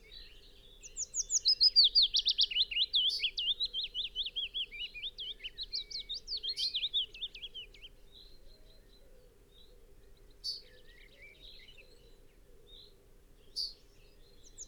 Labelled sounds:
Willow Warbler (Phylloscopus trochilus)
- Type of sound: song